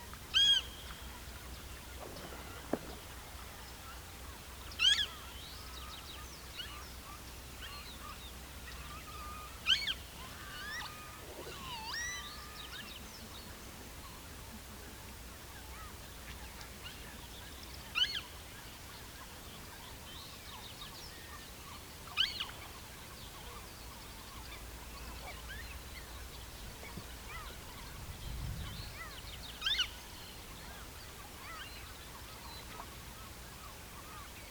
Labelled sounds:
Western Marsh Harrier (Circus aeruginosus)
- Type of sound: call